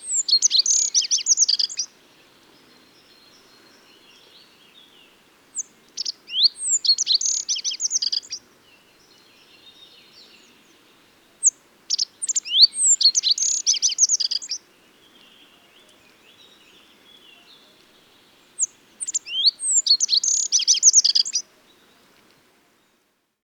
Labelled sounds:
Rock Bunting (Emberiza cia)
- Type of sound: song